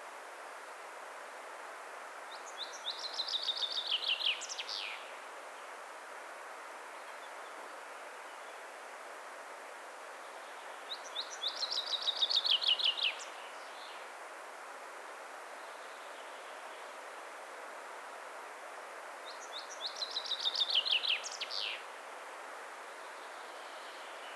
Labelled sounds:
Common Chaffinch (Fringilla coelebs)
- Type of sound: song